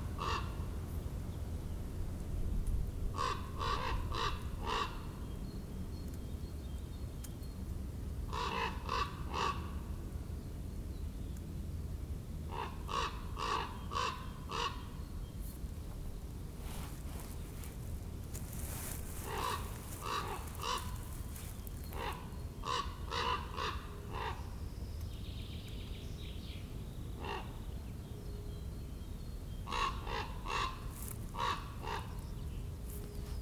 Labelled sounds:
Northern Raven (Corvus corax)